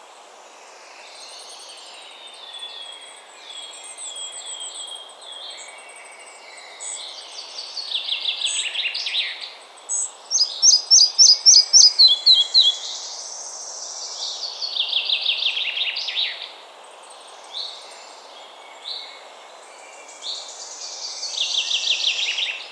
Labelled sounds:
Red-breasted Flycatcher (Ficedula parva)
- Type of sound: song